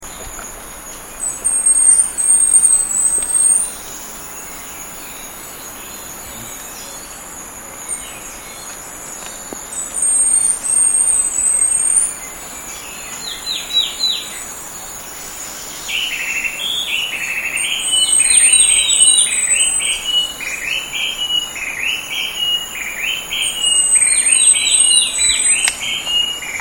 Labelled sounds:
Sierra Madre Ground Warbler (Robsonius thompsoni)
- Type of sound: song
- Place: Hamut Camp #2, Baliuag, Sierra Madre Mountains, Luzon, Philippines
- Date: 2009-05-12 09:00